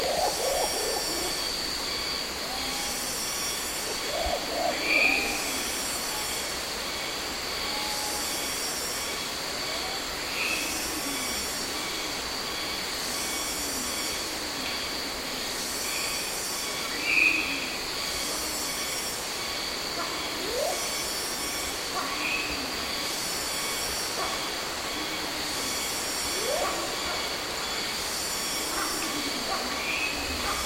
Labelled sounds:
Green Imperial Pigeon (Ducula aenea)
- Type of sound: song
- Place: Tangkoko Nature Reserve, Sulawesi, Indonesia
- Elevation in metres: 10
- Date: 2013-09-20 09:00